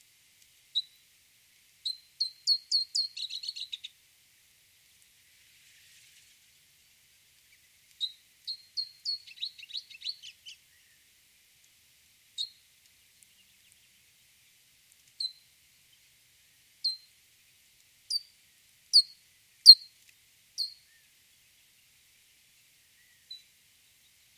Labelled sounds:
Abert's Towhee (Melozone aberti)
- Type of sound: call, song
- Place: Mesa, Maricopa County, Arizona, United States
- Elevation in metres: 600
- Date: 2015-04-20 05:30
- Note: Recorded with Sennheiser ME64 /K6 and Olympus LS-14. Modifications: Removed Frequency Band 0 to 2000